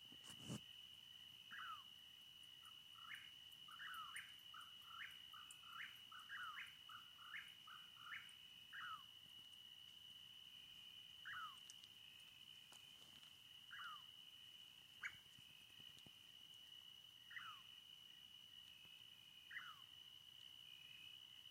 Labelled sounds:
Mexican Whip-poor-will (Antrostomus arizonae)